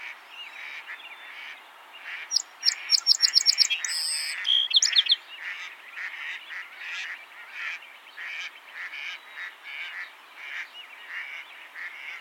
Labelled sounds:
Song Sparrow (Melospiza melodia)
- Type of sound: song